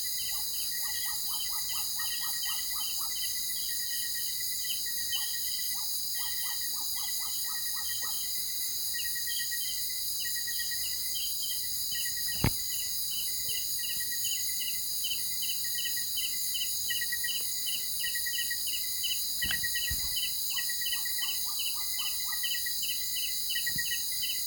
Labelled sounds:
Bates's Nightjar (Caprimulgus batesi)
- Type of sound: song